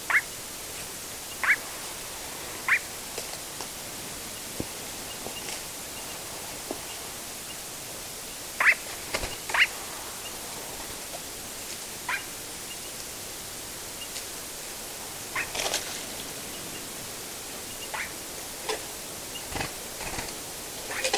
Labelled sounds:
Siberian Jay (Perisoreus infaustus)
- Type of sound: call